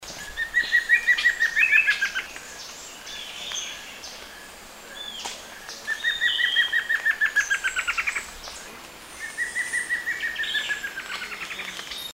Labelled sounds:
Plain Antvireo (Dysithamnus mentalis)
- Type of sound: song
- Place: Rancho Naturalista, Costa Rica
- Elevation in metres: 950
- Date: 2014-01-10 07:00